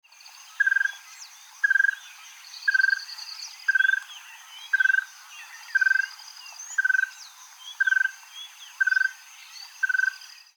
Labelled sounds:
Red-fronted Tinkerbird (Pogoniulus pusillus)
- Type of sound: call
- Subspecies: affinis
- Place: Gwassi Hills (eastern foothills), Nyanza, Kenya
- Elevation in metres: 1300
- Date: 2017-03-26 07:40